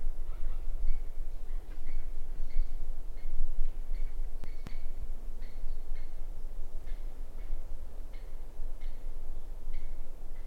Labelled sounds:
Black Woodpecker (Dryocopus martius)